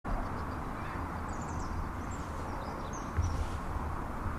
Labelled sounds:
Common Kingfisher (Alcedo atthis)
- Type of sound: alarm call, call
- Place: parque del alamillo, sevilla, andalucía, Spain
- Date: 2014-11-10